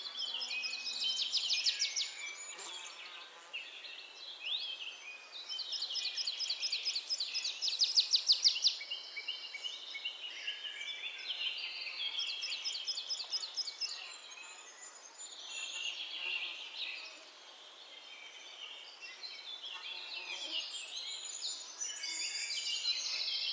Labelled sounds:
Marsh Tit (Poecile palustris)
- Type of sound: song